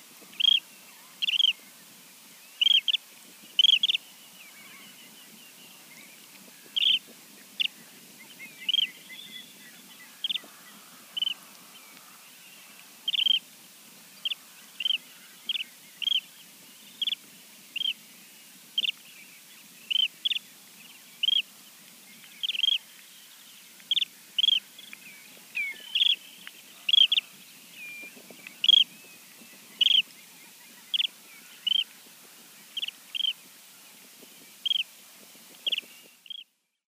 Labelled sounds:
Lesser Sand Plover (Charadrius mongolus)
- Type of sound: call